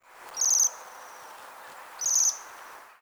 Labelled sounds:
Bohemian Waxwing (Bombycilla garrulus)
- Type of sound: flight call
- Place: Tartu, Tartu City, Tartu maakond, Estonia
- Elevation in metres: 70
- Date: 2020-10-24 08:00